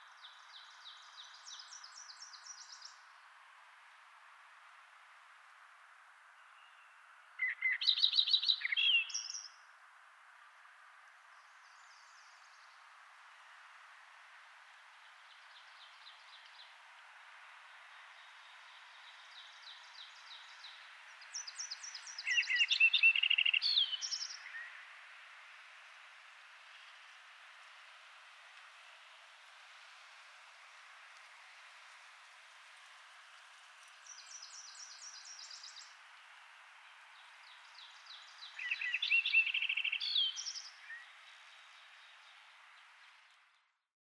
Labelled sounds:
Lincoln's Sparrow (Melospiza lincolnii)
- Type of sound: song